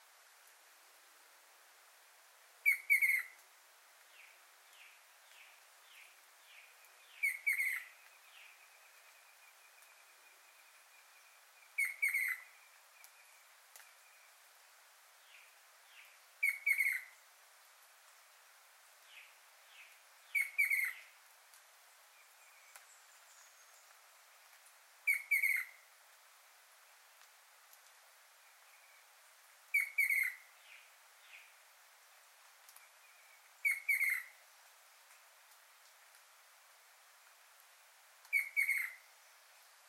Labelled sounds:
Equatorial Antpitta (Grallaria saturata)
- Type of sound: song
- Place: Reserva Yanacocha, Volcan Pichincha, Pichincha, Ecuador
- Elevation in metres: 3530
- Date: 2011-03-19 07:45
- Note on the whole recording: After playback (of short song). Distance to mic. 4m